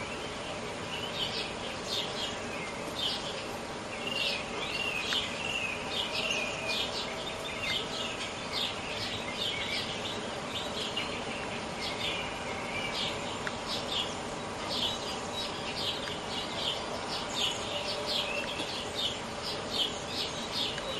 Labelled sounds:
Song Thrush (Turdus philomelos)
- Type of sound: song